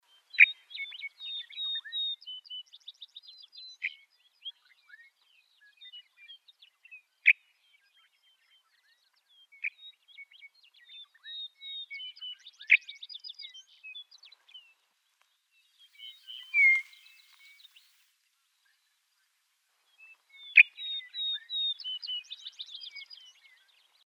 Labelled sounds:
Western Meadowlark (Sturnella neglecta)
- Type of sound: call
- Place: Grasslands National Park of Canada (near Val Marie), Division No. 4, Saskatchewan, Canada
- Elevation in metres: 800
- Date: 2014-06-06 21:27
- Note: cherk calls and one clear call